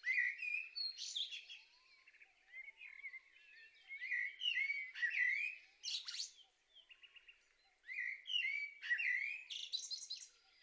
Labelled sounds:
Common Blackbird (Turdus merula)